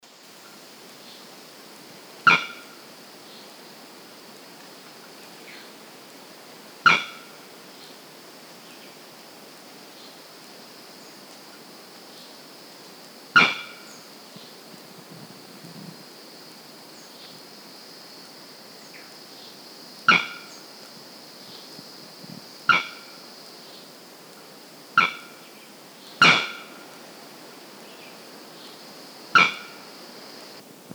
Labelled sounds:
Bearded Bellbird (Procnias averano)
- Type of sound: song
- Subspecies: averano
- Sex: male
- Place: Quebrangulo, Alagoas, Brazil
- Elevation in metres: 360